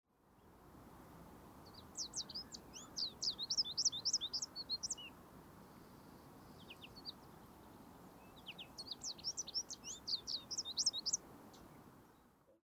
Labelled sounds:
American Goldfinch (Spinus tristis)
- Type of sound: song
- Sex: male
- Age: adult
- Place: Calgary, Rocky View County, Alberta, Canada
- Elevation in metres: 1100
- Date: 2022-07-09 06:00
- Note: Rather heavy noice reduction due to traffic in nearby highway